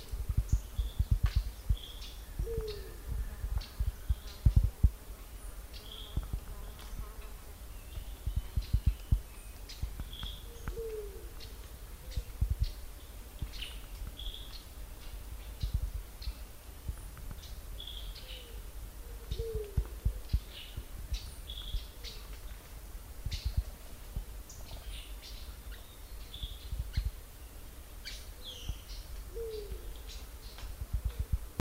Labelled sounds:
Ochre-bellied Dove (Leptotila ochraceiventris)
- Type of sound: call